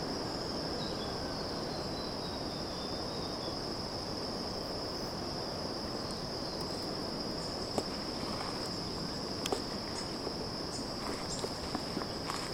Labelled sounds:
Grey Fantail (Rhipidura albiscapa)
- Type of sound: call
- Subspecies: pelzelni
- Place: Burnt Pine Botanic Gardens, Australia
- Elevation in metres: 160
- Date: 2013-01-28 10:30